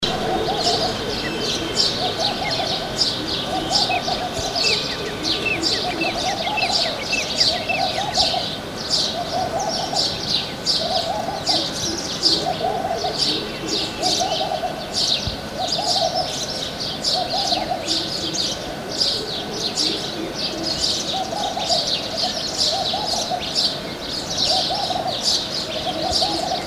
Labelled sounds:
Laughing Dove (Spilopelia senegalensis)
- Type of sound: song
- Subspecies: cambayensis
- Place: Shapura House, Bani Park, Jaipur, Rajastan, India
- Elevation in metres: 200
- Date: 2011-03-09
- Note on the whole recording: Common around the hotel